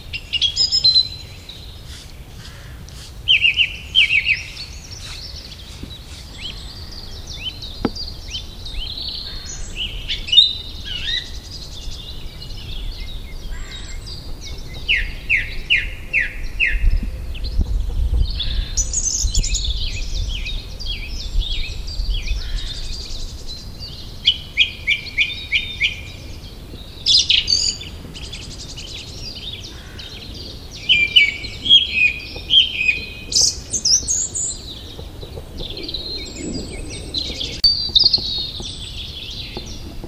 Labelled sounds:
Song Thrush (Turdus philomelos)
- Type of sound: song